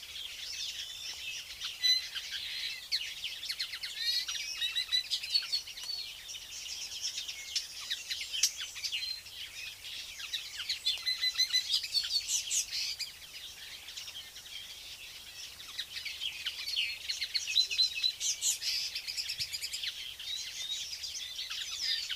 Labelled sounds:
Common Linnet (Linaria cannabina)